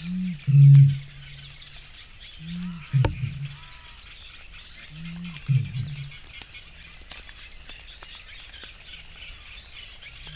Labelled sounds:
Eurasian Bittern (Botaurus stellaris)
- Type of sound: song